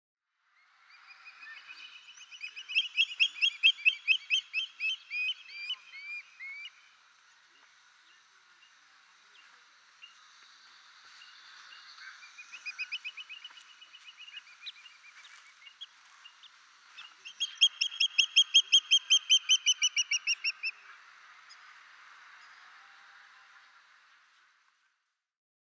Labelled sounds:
Senegal Thick-knee (Burhinus senegalensis)
- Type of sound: call
- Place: Lake Awassa, Ethiopia
- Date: 2015-12-16 18:45